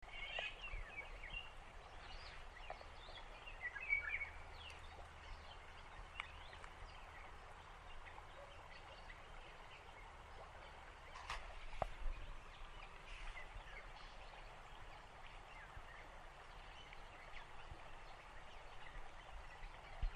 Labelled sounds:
Eurasian Golden Oriole (Oriolus oriolus)
- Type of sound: call, song
- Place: Lagoas do Tâmega, Chaves, Vila Real, Portugal
- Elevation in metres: 340
- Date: 2016-08-13 10:53